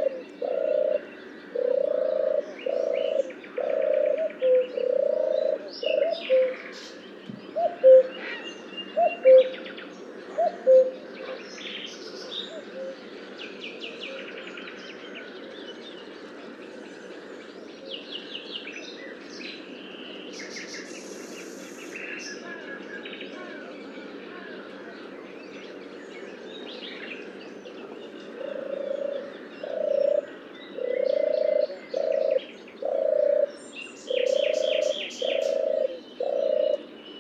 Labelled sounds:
European Turtle Dove (Streptopelia turtur)
- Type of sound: song